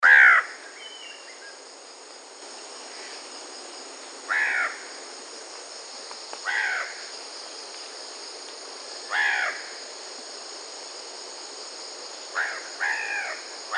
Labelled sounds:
Small Crow (Corvus samarensis)
- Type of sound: call
- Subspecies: samarensis
- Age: adult
- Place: Near waterfall trail, Samar National Park, Eastern Visayas, Philippines
- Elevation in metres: 190
- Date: 2020-02-22 07:38